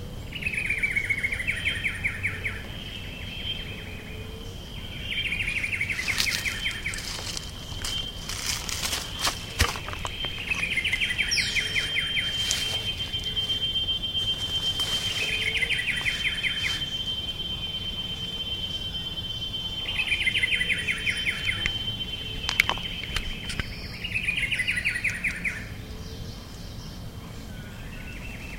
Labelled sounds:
Rufous-browed Peppershrike (Cyclarhis gujanensis)
- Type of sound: song